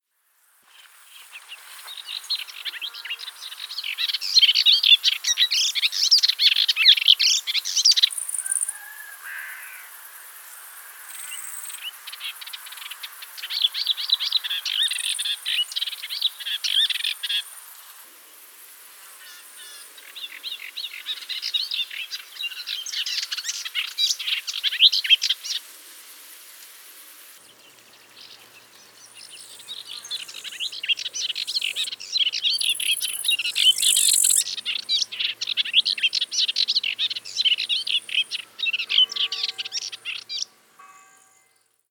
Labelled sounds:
Melodious Warbler (Hippolais polyglotta)
- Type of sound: song
- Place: Cava Belloca, Tregnago, Verona, Veneto, Italy
- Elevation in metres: 650
- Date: 2018-06-23 12:00